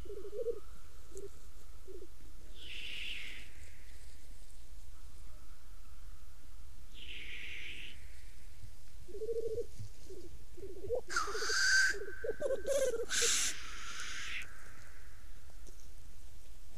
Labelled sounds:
Black Grouse (Lyrurus tetrix)
- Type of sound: song